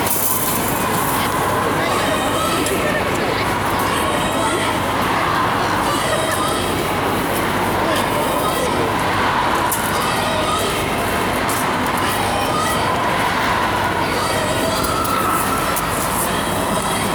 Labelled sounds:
Silver Gull (Chroicocephalus novaehollandiae)
- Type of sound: call